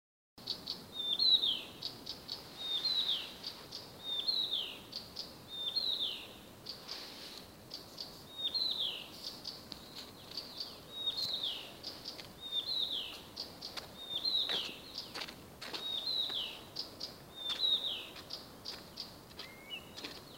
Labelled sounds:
Blyth's Reed Warbler (Acrocephalus dumetorum)
- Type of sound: song
- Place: Uleåborg, Finland
- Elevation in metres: 0
- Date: 2014-06-04 22:00
- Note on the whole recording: Natural, unmodified recording; bird c. 10 m from recordist in small copse of silver birches and sallows near lake